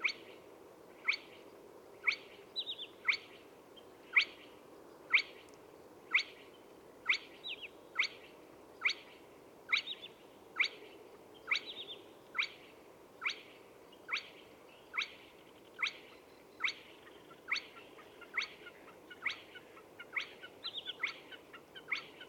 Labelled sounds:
Spotted Crake (Porzana porzana)
- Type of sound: song